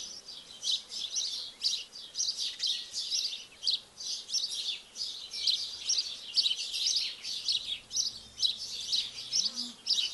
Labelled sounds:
House Sparrow (Passer domesticus)